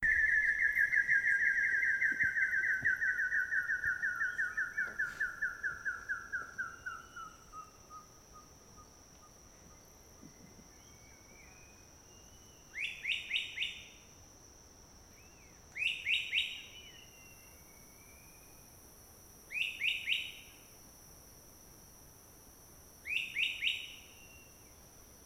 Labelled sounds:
Dusky Long-tailed Cuckoo (Cercococcyx mechowi)
- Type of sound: call, song
- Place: Bwindi Impenetrable National Park, Kanungu, Western Region, Uganda
- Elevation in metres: 1800
- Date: 2020-03-06 12:30